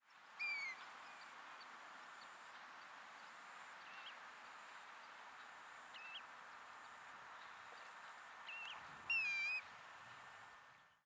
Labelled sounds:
Grey Plover (Pluvialis squatarola)
- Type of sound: call
- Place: Saadiyat Beach Golf Club, Abu Dhabi, United Arab Emirates
- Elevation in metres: 0
- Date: 2019-11-06 18:00